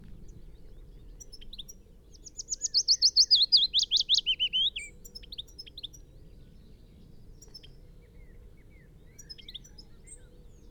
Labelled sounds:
Willow Warbler (Phylloscopus trochilus)
- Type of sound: song
- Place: Ryedale District (near West Lutton), North Yorkshire, England, United Kingdom
- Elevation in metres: 100
- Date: 2016-05-08 06:45